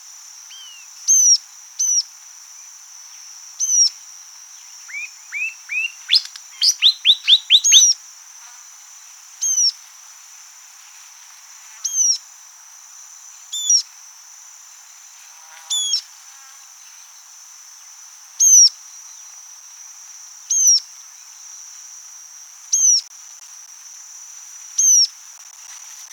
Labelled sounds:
Red-faced Cisticola (Cisticola erythrops)
- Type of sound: call, song
- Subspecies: sylvia
- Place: Ngogo Research Camp, Kibale National Park, Kabarole, Western Region, Uganda
- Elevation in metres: 1400
- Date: 2013-03-06 08:00